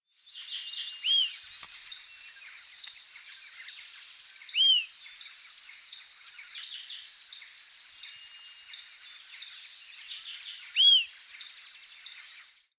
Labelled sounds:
Sierran Elaenia (Elaenia pallatangae)
- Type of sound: call
- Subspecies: intensa
- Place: Abra Patricia road, San Martín, Peru
- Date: 2008-01-05 06:25
- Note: ID certainty 80%. (Archiv. tape 526 side A track 72 seq. A)